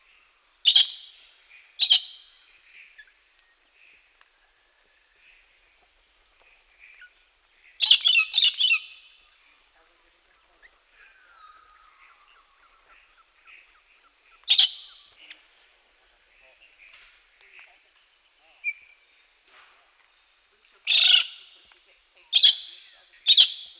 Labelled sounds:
Galah (Eolophus roseicapilla)
- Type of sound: call
- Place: Nangar National Park, New South Wales, Australia
- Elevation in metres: 460
- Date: 2017-04-15 07:00